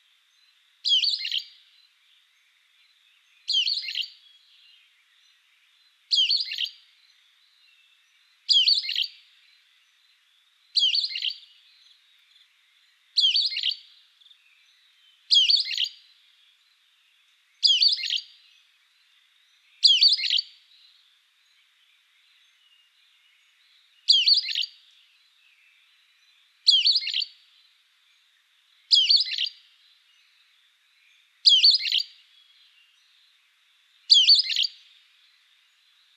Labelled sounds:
Sulphur-bellied Flycatcher (Myiodynastes luteiventris)
- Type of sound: dawn song